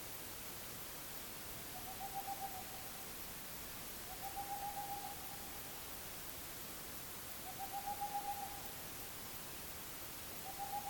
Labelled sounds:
Boreal Owl (Aegolius funereus)
- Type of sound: song